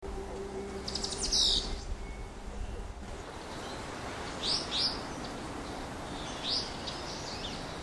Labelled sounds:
Baglafecht Weaver (Ploceus baglafecht)
- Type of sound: call, song
- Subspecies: reichenowi
- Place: Kitisuru, Nairobi, Kenya
- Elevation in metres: 1700
- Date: 2012-02-03 00:00